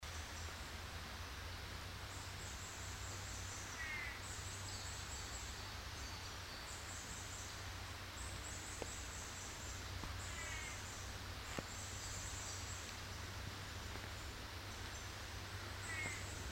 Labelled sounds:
Long-tailed Manakin (Chiroxiphia linearis)
- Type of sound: call
- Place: Cerro Guanacaure, Dept. of Choluteca, Honduras
- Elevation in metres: 850
- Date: 2015-12-13 08:00